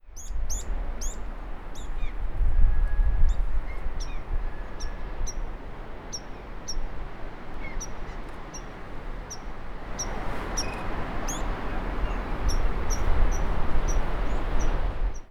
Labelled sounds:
European Rock Pipit (Anthus petrosus)
- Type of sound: alarm call, call
- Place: Goksøyr ytre, Herøy, Møre og Romsdal, Norway
- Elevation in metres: 30
- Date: 2017-06-25 17:00